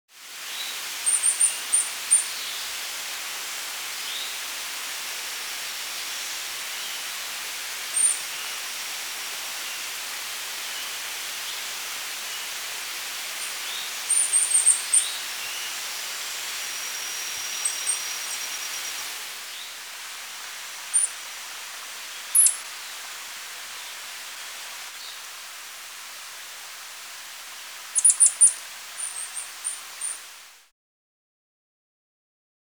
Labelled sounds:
Dusky Tetraka (Xanthomixis tenebrosa)
- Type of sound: alarm call, call
- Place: Marojejy, near Cascade de Humbert, Madagascar
- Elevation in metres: 500
- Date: 1996-10-16 07:45